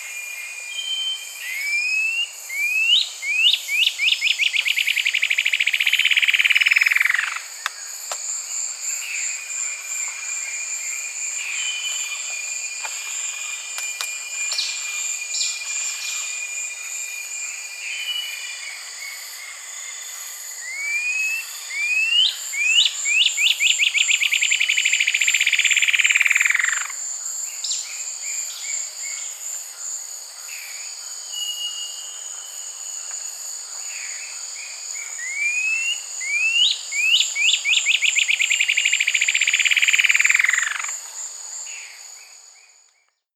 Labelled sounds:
Cinereous Antshrike (Thamnomanes caesius)
- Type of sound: song